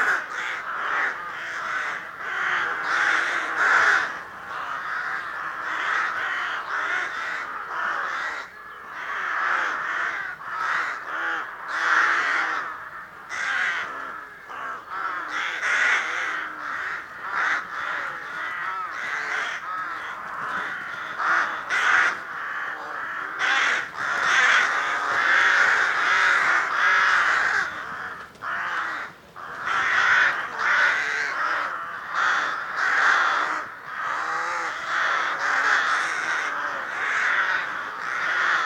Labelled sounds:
Rook (Corvus frugilegus)
- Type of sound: call